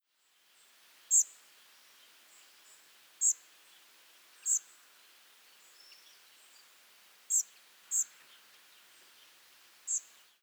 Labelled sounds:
Spotted Flycatcher (Muscicapa striata)
- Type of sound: call
- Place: Tartu, Tartu City, Tartu maakond, Estonia
- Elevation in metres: 70
- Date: 2021-07-18 06:00